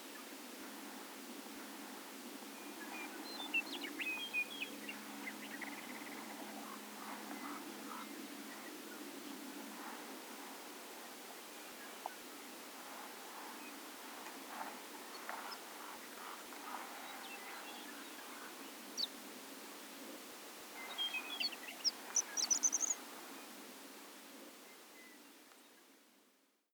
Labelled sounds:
Horned Lark (Eremophila alpestris)
- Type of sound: song